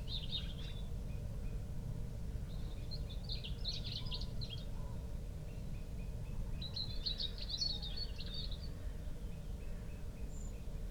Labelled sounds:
European Robin (Erithacus rubecula)
- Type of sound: song